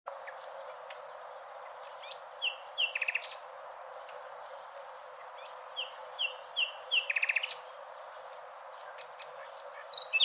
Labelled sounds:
Common Nightingale (Luscinia megarhynchos)
- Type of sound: song
- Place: parque del alamillo, sevilla, andalucía, Spain
- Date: 2015-04-10